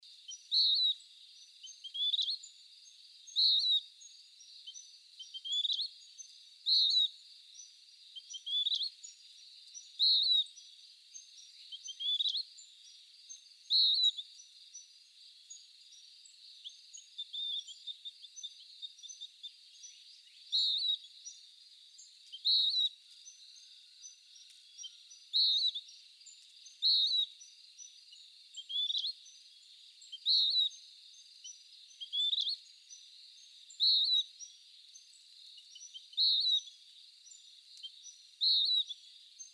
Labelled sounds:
Western Wood Pewee (Contopus sordidulus)
- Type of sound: dawn song
- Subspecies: veliei
- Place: Portal, Arizona, United States
- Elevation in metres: 1400
- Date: 2009-06-24 04:51
- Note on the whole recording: 3rd recording of this individual; piping calls at several points, fairly clear on the waveform, less so on the sonagram because of all the other stuff, even after high pass filtering